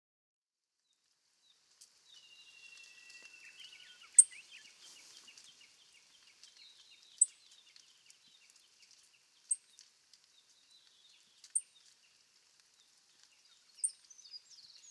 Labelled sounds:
Grey Bunting (Emberiza variabilis)
- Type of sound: call
- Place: Rausu pass, Hokkaido, Japan
- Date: 2015-06-04 6:30